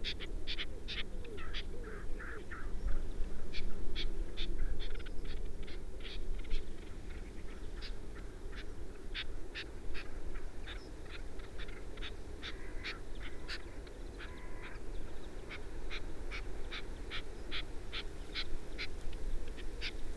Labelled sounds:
Red-legged Partridge (Alectoris rufa)
- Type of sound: call